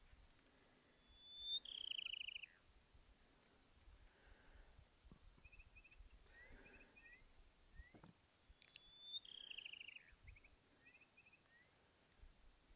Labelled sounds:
African Rock Pipit (Anthus crenatus)
- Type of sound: song
- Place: Sandymountpark berkloof, Fauresmith, Free State, South Africa
- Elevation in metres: 1400
- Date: 2017-12-07 04:30